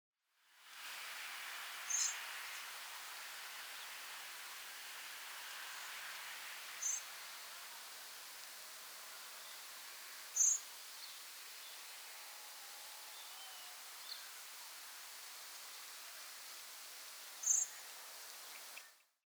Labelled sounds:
Common Blackbird (Turdus merula)
- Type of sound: call
- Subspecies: mauritanicus
- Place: Rissani, Morocco
- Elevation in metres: 760
- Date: 2014-03-10 19:00
- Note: Traffic noise reduction